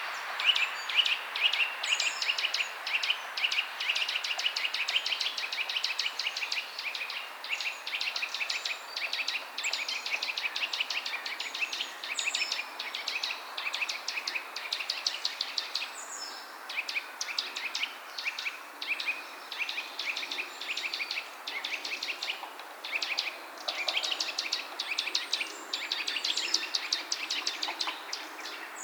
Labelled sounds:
Eurasian Nuthatch (Sitta europaea)
- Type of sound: alarm call
- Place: Anzegem, West Flanders, Flanders, Belgium
- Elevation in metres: 50
- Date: 2015-01-17 11:00